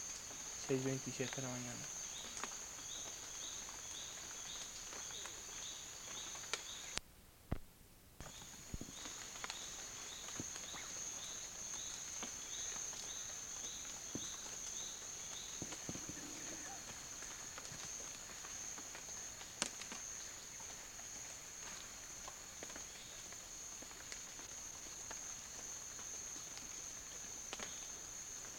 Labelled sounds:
Salvin's Curassow (Mitu salvini)
- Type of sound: call